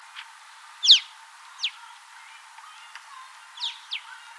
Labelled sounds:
Alpine Chough (Pyrrhocorax graculus)
- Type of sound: call
- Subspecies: graculus
- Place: Nebelhorn, Oberallgäu (near Oberstdorf), Schwaben, Bayern, Germany
- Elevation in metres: 1900
- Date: 2016-05-17 16:00
- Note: different call than in XC331312